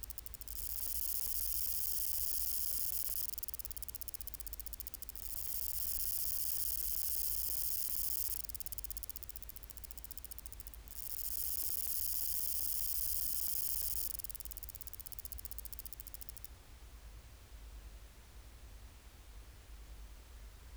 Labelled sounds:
Eurasian meadow katydid (Conocephalus dorsalis)
- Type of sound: calling song